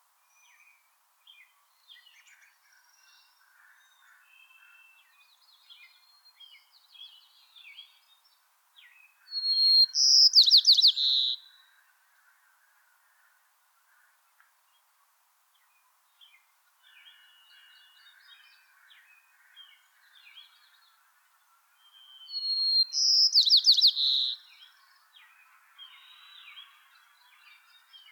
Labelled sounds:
White-crowned Sparrow (Zonotrichia leucophrys)
- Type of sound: song